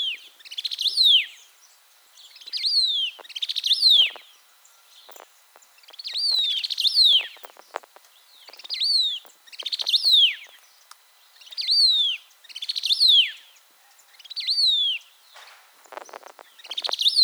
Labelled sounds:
Streaked Laughingthrush (Trochalopteron lineatum)